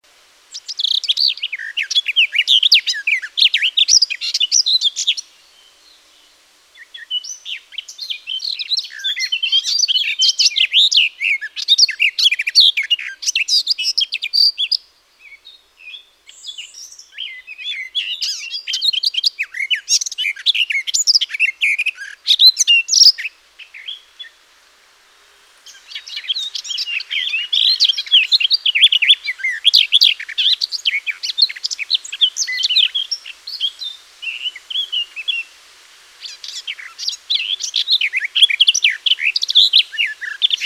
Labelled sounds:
Garden Warbler (Sylvia borin)
- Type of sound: song
- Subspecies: borin
- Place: Wola Osińska, Poland
- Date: 2012-07-03 3:54